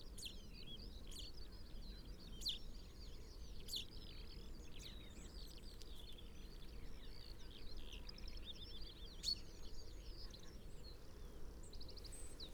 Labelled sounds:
Common Chaffinch (Fringilla coelebs)
- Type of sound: call
- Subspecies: coelebs
- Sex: female, male
- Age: adult
- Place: Ryedale District (near Helperthorpe), North Yorkshire, England, United Kingdom
- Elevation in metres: 80
- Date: 2022-03-19 08:00
- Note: Chaffinch call ... not edited ... background noise ... male and female